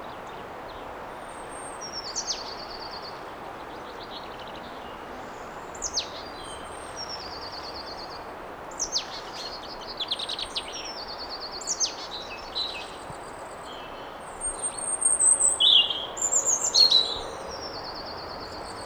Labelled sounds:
Marsh Tit (Poecile palustris)
- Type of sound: call
- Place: Mundford, Norfolk, United Kingdom
- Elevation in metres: 20
- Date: 2010-04-05 08:00